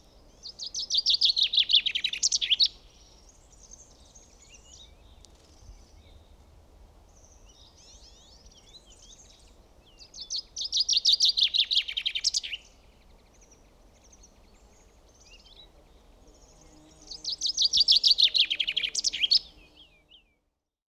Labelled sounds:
Common Chaffinch (Fringilla coelebs)
- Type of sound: song